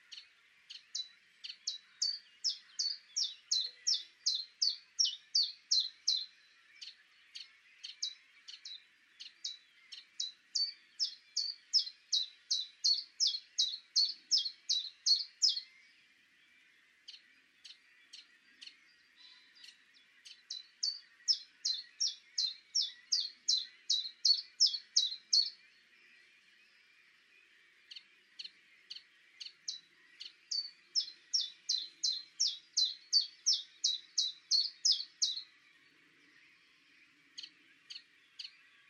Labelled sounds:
Common Chiffchaff (Phylloscopus collybita)
- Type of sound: song